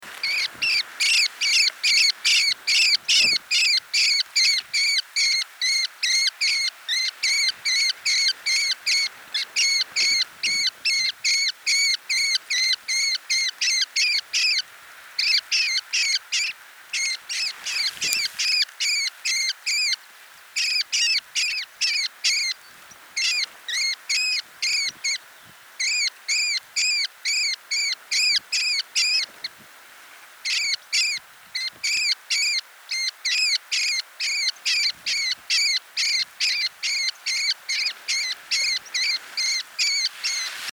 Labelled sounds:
Least Sandpiper (Calidris minutilla)
- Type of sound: call
- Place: Denali Highway MP17-71 (nr Maclaran River), Matanuska-Susitna, Alaska, United States
- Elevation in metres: 950
- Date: 2015-06-09 09:42
- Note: This bird was doing a broken wing display, so presumably near a nest (not seen)